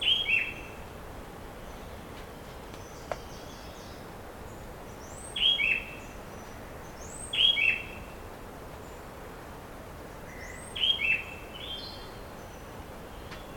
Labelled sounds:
Grey-breasted Wood Wren (Henicorhina leucophrys)